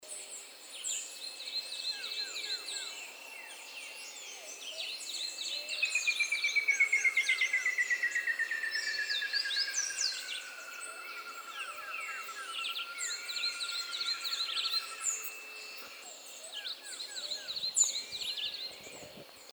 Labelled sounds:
Slaty Bristlefront (Merulaxis ater)
- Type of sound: song
- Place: Estação Ecológica de Bananal, Bananal, São Paulo, Brazil
- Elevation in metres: 1400
- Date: 2015-01-01 07:16